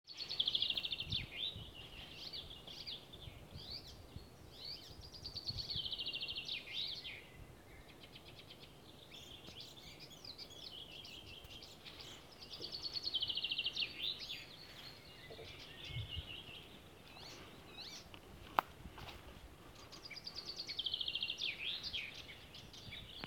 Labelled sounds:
Icterine Warbler (Hippolais icterina)
- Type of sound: song
- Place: Baggböle, Umeå, Västerbottens län, Sweden
- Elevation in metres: 10
- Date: 2017-06-05 10:00